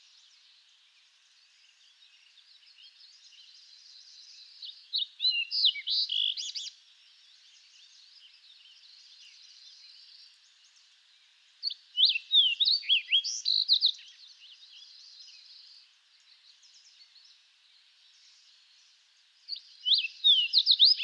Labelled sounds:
Slate-colored Fox Sparrow (Passerella schistacea)